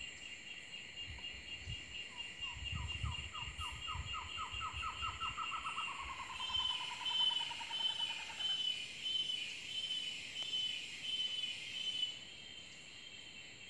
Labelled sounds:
White-tailed Trogon (Trogon chionurus)
- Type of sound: song